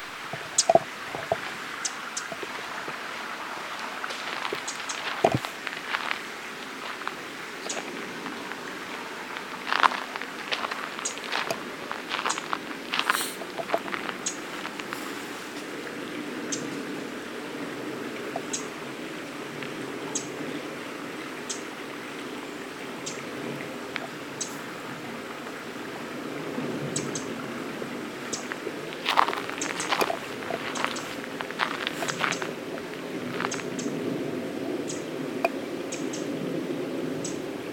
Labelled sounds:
Pacific Wren (Troglodytes pacificus)
- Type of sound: call
- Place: Big Santa Anita Canyon, San Gabriel Mountains, Los Angeles County, California, United States
- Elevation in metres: 600
- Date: 2017-12-16 16:47
- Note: Calls heard along a small creek with running water. Initially heard calling spontaneously but later recorded in response to playback. Also seen well at close range but not photographed. Equipment: Sony PCM-M10 and a Sennheiser MKE-400. Edits to the file: trimmed at both ends. Handling noise, footsteps, the sound of a jet, and the sounds of water in the creek are also audible. Uploaded primarily for documentation. This is a regular but local species along creeks in southern California in late fall and winter